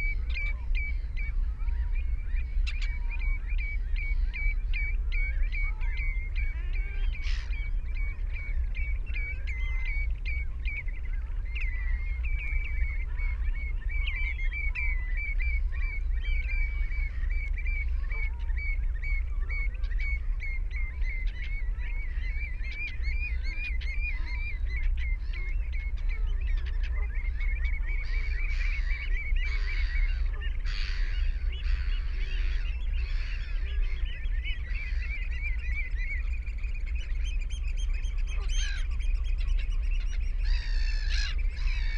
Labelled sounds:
Black-headed Gull (Chroicocephalus ridibundus)